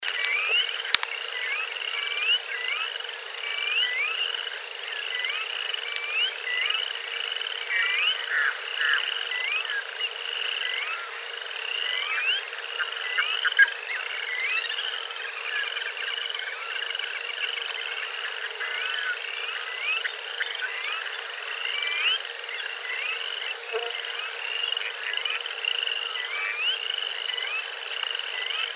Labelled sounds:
Sora (Porzana carolina)
- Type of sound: call, song, long call
- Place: Freezeout Lake WMA, Fairfield, Montana, United States
- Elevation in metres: 1150
- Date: 1993-05-30